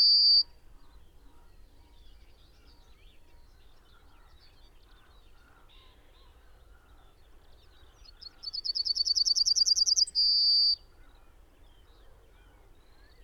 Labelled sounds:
Yellowhammer (Emberiza citrinella)
- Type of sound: song